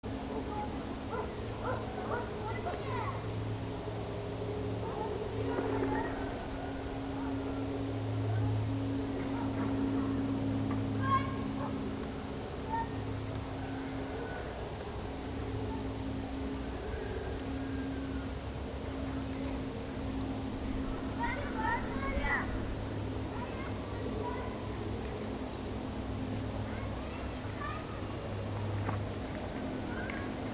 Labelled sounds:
Coal Tit (Periparus ater)
- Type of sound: call
- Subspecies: ater
- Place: Pochinok-Bybyt', Komsomol'skiy Rayon, Chuvashia, Russian Federation
- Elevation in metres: 130
- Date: 2019-09-22 09:00